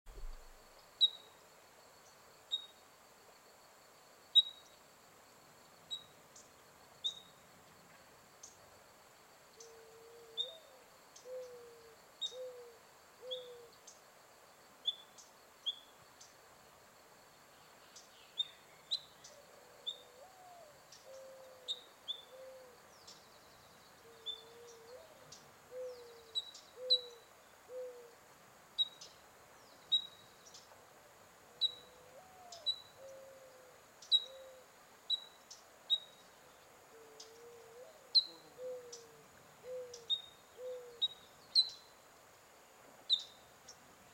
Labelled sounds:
Abert's Towhee (Melozone aberti)
- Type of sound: call
- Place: Salt River - Coon Bluff Recreation Area, Maricopa County, Arizona, United States
- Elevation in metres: 400
- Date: 2014-06-23 18:59